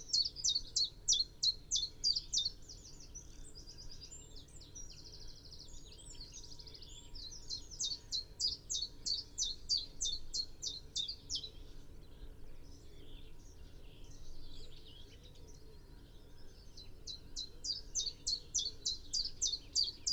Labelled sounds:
Common Chiffchaff (Phylloscopus collybita)
- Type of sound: song